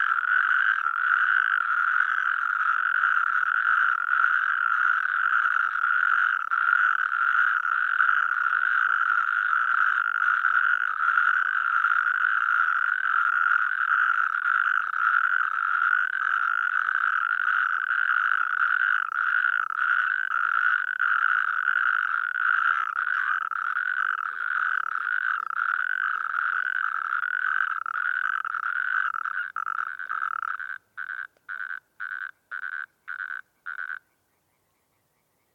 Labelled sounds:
Natterjack Toad (Epidalea calamita)
- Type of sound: advertisement call